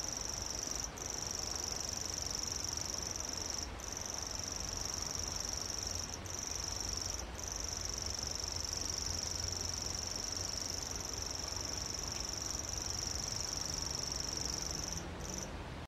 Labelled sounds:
Common Grasshopper Warbler (Locustella naevia)
- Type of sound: song